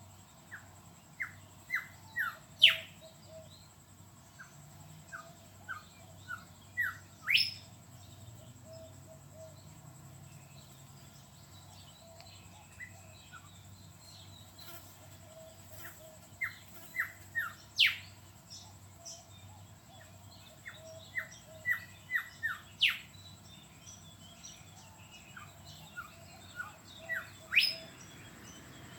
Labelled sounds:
Mangrove Golden Whistler (Pachycephala melanura)
- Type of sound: dawn song